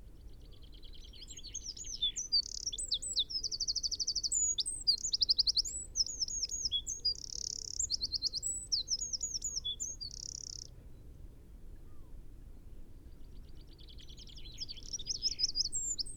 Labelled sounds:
Eurasian Wren (Troglodytes troglodytes)
- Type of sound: song